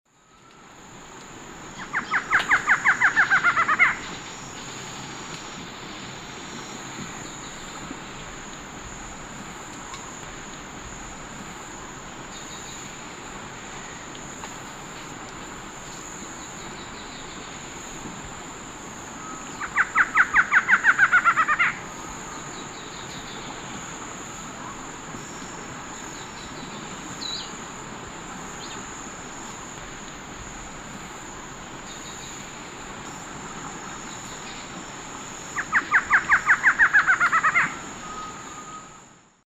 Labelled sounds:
Barred Antshrike (Thamnophilus doliatus)
- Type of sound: song
- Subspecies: radiatus
- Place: Orellana: river island at Añangu, Ecuador
- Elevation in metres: 220